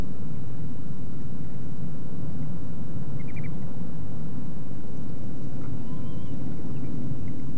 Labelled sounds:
Ruddy Turnstone (Arenaria interpres)
- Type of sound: nocturnal flight call
- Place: Tacumshane, Wexford, County Wexford, Ireland
- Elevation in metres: 0
- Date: 2022-01-07 00:00